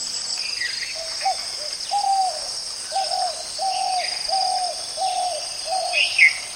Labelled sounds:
Spotted Dove (Spilopelia chinensis)
- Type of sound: call, song
- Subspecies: ceylonensis
- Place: Sigiriya forest, Sri Lanka
- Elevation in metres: 200
- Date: 2014-12-11 06:30